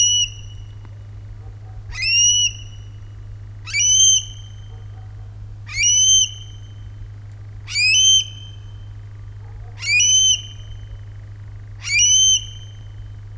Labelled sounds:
Eurasian Stone-curlew (Burhinus oedicnemus)
- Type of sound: call